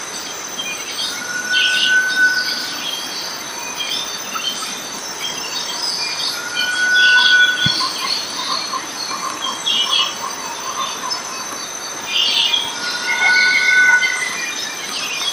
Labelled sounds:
Variegated Tinamou (Crypturellus variegatus)
- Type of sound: song
- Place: Presidente Figueiredo, Amazonas, Brazil
- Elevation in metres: 70
- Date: 2019-08-03 6:54